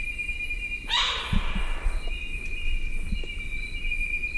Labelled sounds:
Feline Owlet-nightjar (Aegotheles insignis)
- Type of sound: call
- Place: nr German Camp, Syoubri, Arfak Mountains, Indonesia
- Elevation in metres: 2200
- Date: 2017-09-14 03:00